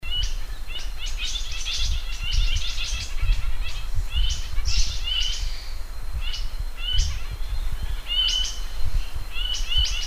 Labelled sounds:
Olive Bulbul (Iole viridescens)
- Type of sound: call
- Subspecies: viridescens
- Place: Taksinmaharat national park, Tambon Mae Tho, Amphoe Mueang Tak, Chang Wat Tak, Thailand
- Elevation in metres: 550
- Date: 2011-12-01 17:00